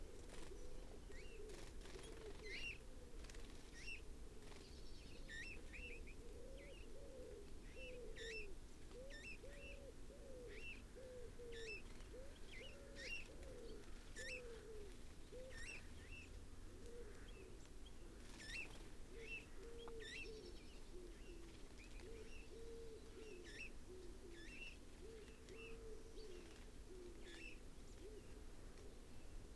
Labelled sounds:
Eurasian Bullfinch (Pyrrhula pyrrhula)
- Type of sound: call
- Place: Ryedale District (near West Lutton), North Yorkshire, England, United Kingdom
- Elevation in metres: 100
- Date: 2015-09-14 07:50
- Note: Bullfinch calls ... not filtered ... parabolic ... family party of five birds